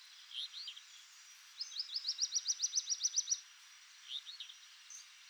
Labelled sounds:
Alder Flycatcher (Empidonax alnorum)
- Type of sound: song
- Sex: male
- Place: Steven's Institute Cliffs, Hoboken, Hudson County, New Jersey, United States
- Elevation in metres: 20
- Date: 2017-05-17 08:00